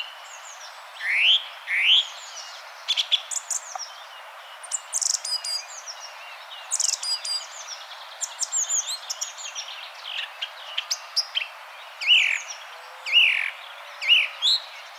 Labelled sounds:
Song Thrush (Turdus philomelos)
- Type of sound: song